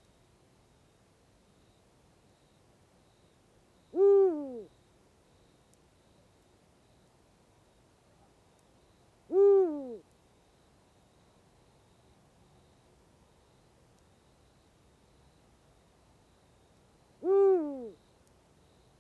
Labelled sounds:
Eurasian Eagle-Owl (Bubo bubo)
- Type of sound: song